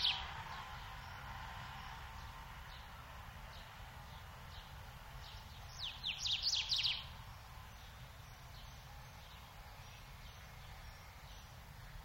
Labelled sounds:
House Bunting (Emberiza sahari)
- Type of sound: song